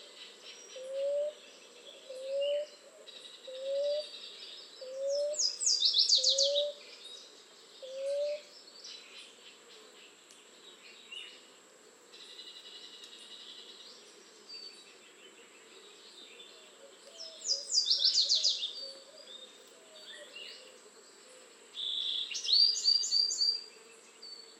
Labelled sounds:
Common Ground Dove (Columbina passerina)
- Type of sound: song